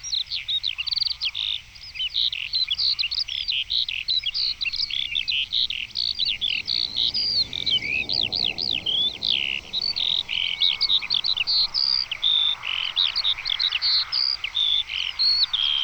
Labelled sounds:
Eurasian Skylark (Alauda arvensis)
- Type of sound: song